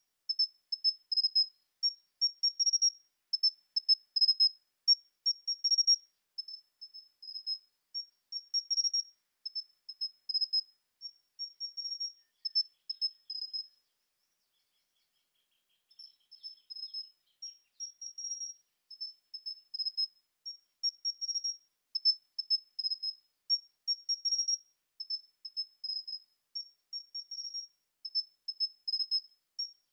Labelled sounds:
Spotted Elachura (Elachura formosa)
- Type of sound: song